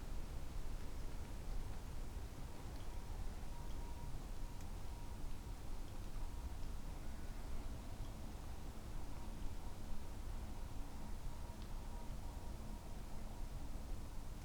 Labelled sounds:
Tawny Owl (Strix aluco)